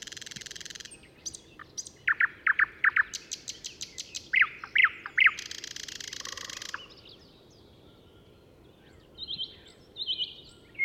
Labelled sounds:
Thrush Nightingale (Luscinia luscinia)
- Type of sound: song